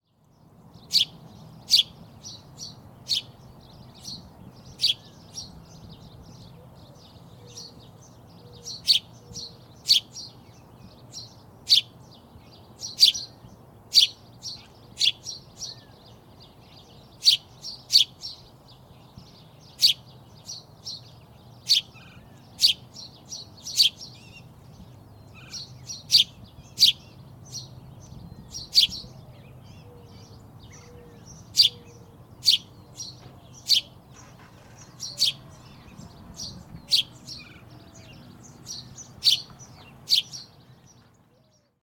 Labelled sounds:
House Sparrow (Passer domesticus)
- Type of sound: song
- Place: Rio Vista Natural Resource Park, Pima County, Arizona, United States
- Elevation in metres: 700
- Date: 2023-04-16 07:28